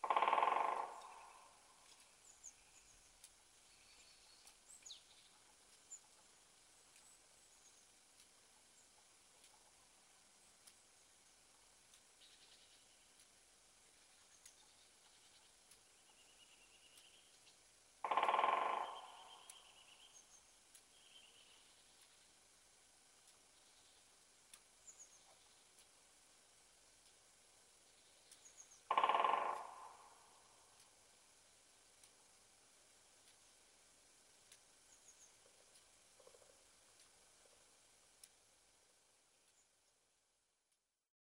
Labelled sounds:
Great Spotted Woodpecker (Dendrocopos major)